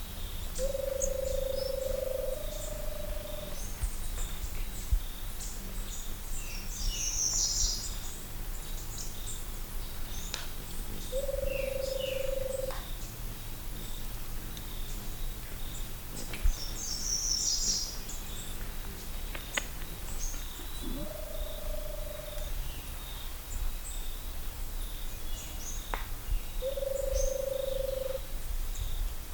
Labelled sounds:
Red-headed Barbet (Eubucco bourcierii)
- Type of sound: song
- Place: Parque Regional Barbas-Bremen, Filandia, Quindio. Sector Bremen-La Popa, Colombia
- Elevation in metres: 1800
- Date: 2007-11-05 06:45